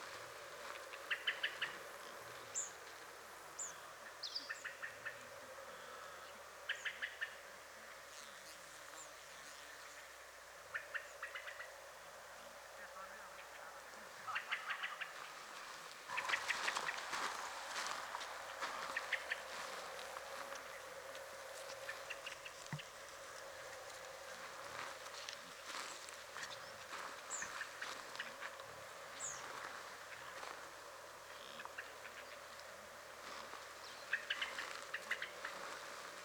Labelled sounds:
Red-throated Thrush (Turdus ruficollis)
- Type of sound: alarm call, low calls
- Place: Ikh-Uul, Zavkhan, Mongolia
- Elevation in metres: 2200
- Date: 2022-09-07 17:00